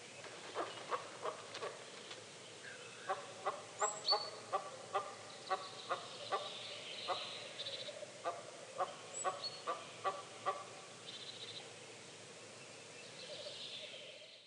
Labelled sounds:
Western Capercaillie (Tetrao urogallus)
- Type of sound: call